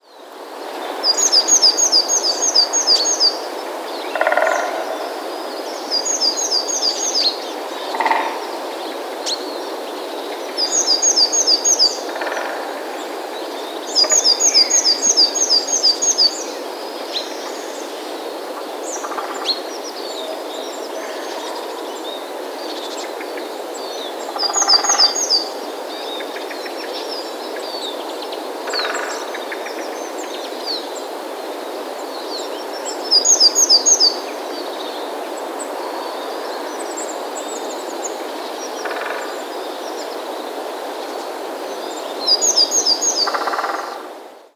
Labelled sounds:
Eurasian Blue Tit (Cyanistes caeruleus)
- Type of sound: song, unusual song
- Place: Gmina Kobiór, pszczyński, śląskie, Poland
- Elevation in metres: 240
- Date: 2019-02-28 07:00